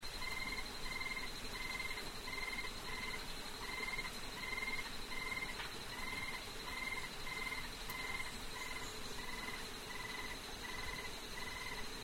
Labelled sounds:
Tatama Tapaculo (Scytalopus alvarezlopezi)
- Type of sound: song
- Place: Galapagos Road, El Cairo / San Jose del Palmar, Valle del Cauca / Choco, W Andes, Colombia
- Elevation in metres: 1420
- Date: 2012-03-21 12:30